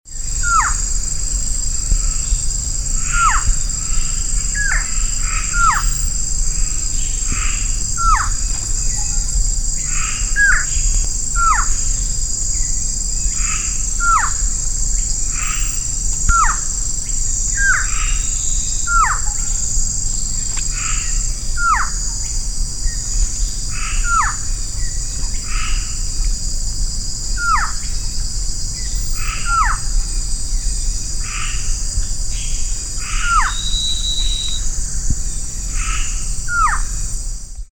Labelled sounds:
Amazonian Antshrike (Thamnophilus amazonicus)
- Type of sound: call
- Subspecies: amazonicus
- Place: Madre Selva, Loreto, Peru
- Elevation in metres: 100
- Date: 2009-05-04 16:55
- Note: After playback. Mostly male (a few higher-pitched calls from female)